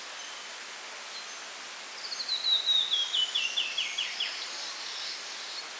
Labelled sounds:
Canyon Wren (Catherpes mexicanus)
- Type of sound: song
- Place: Km 260 on Hwy 16 to Yecora, Sonora, Mexico
- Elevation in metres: 1700
- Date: 2015-08-15 08:10